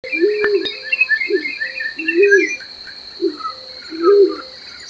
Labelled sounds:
Scaled Pigeon (Patagioenas speciosa)
- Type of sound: song
- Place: Nerópolis, Goiás-Fundação Paulo de Tarso, Brazil
- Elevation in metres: 850
- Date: 2018-05-12 8:14